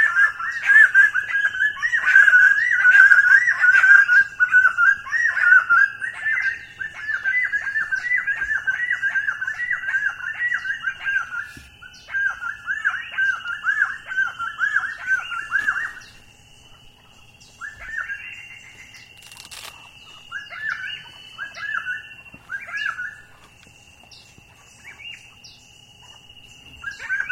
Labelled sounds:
Black-fronted Wood Quail (Odontophorus atrifrons)
- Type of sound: song